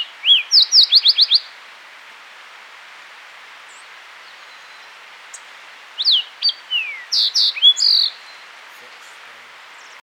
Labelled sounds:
Slate-colored Fox Sparrow (Passerella schistacea)
- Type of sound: song